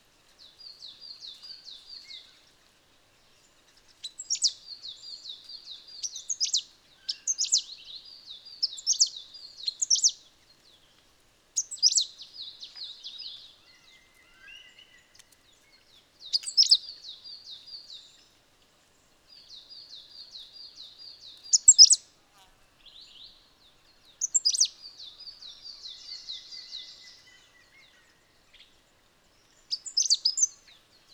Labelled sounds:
Tytler's Leaf Warbler (Phylloscopus tytleri)
- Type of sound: song